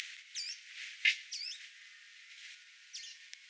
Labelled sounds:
Pallas's Leaf Warbler (Phylloscopus proregulus)
- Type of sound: call
- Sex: male
- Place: Haarlem, Haarlem, Noord-Holland, Netherlands
- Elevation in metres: 0
- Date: 2019-04-13 11:41